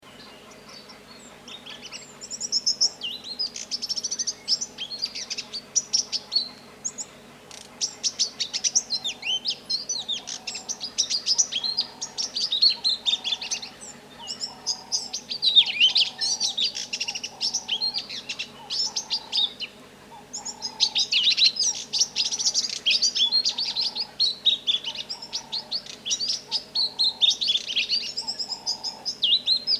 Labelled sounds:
Ashy Flycatcher (Muscicapa caerulescens)
- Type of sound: song
- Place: Hoedspruit, South Africa
- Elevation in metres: 550
- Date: 2020-04-22 05:30